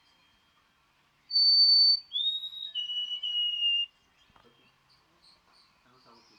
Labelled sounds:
White-throated Sparrow (Zonotrichia albicollis)
- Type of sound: song
- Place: Arrondissement de Saint-Claude (near Les Bouchoux), Jura, Bourgogne-Franche-Comté, France
- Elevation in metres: 900
- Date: 2022-06-04 15:00